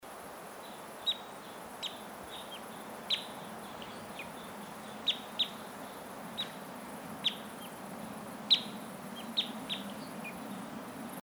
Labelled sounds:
Red Crossbill (Loxia curvirostra)
- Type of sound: call
- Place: Borjomi-Kharagauli Natonial Park, Georgia
- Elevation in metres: 2000
- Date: 2014-09-27 15:00